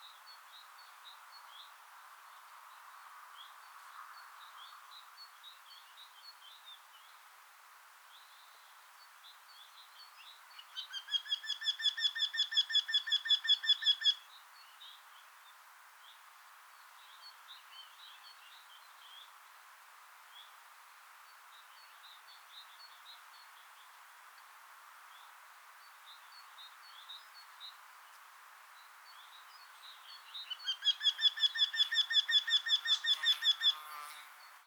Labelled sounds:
Eurasian Wryneck (Jynx torquilla)
- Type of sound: song